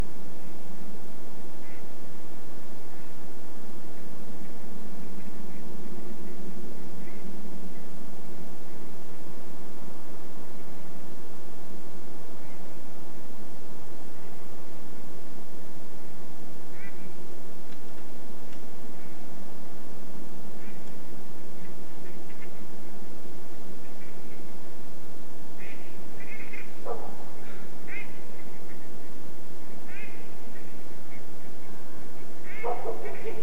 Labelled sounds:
Mallard (Anas platyrhynchos)
- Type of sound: flight call, nocturnal flight call
- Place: Beaumont-lès-Valence, Drôme, Auvergne-Rhône-Alpes, France
- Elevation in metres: 150
- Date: 2020-04-04 01:48